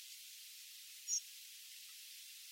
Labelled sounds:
Spotted Flycatcher (Muscicapa striata)
- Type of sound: nocturnal flight call
- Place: Bremerhaven, Bremen, Germany
- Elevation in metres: 10
- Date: 2021-05-07 01:00